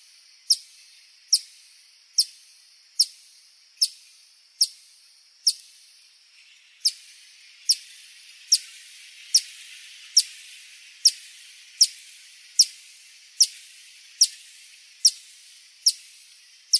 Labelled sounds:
Rivoli's Hummingbird (Eugenes fulgens)